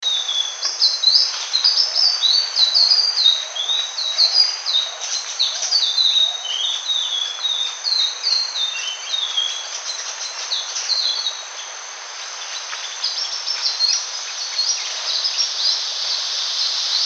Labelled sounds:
Biak Gerygone (Gerygone hypoxantha)
- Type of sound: song
- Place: Biak, Papua Barat (West Papua), Indonesia
- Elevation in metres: 120
- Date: 2013-07-15 14:02
- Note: [First notes of the song are missing]